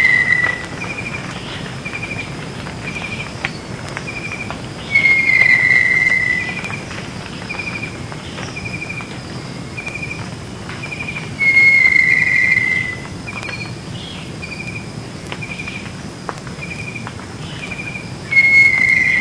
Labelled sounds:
Little Tinamou (Crypturellus soui)
- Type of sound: song